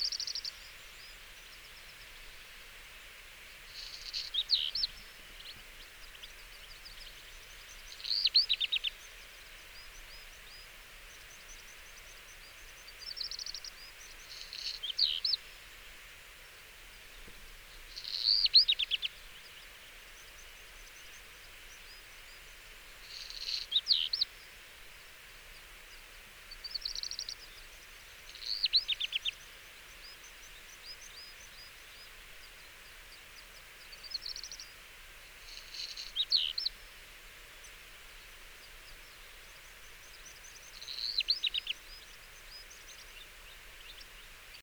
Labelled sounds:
Black Redstart (Phoenicurus ochruros)
- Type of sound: song